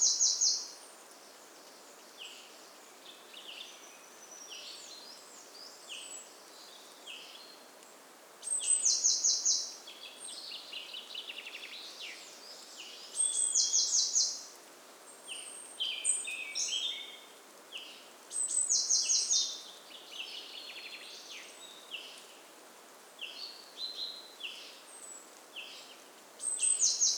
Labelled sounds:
Eurasian Blue Tit (Cyanistes caeruleus)
- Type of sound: song